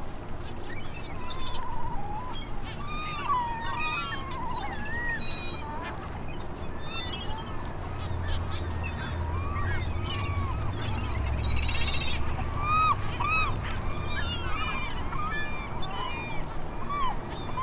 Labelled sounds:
Glaucous-winged Gull (Larus glaucescens)
- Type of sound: call